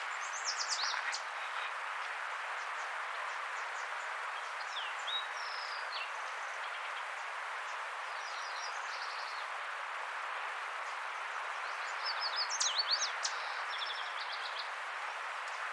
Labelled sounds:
American Yellow Warbler (Setophaga aestiva)
- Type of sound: song
- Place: Meadow Creek Reservoir, Jackson Co., Colorado, United States
- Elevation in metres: 2600
- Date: 2017-06-01 12:58